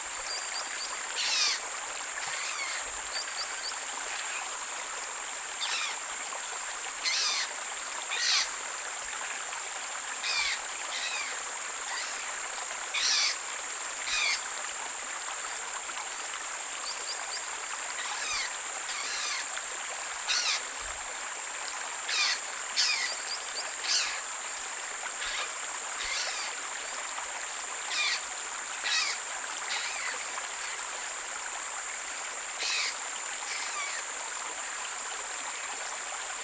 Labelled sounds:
Meves's Starling (Lamprotornis mevesii)
- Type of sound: call
- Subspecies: violacior
- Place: Kunene Region, Namibia
- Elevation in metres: 750
- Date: 2018-11-05 11:00